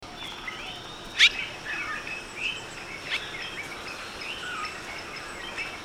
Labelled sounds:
Sri Lanka Swallow (Cecropis hyperythra)
- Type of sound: call
- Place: Kitulgala, Sri Lanka
- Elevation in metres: 80
- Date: 2014-03-27 17:20
- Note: two quiet calls from an adult bird flushing off a powerline adjacent to tea plantations with a few taller trees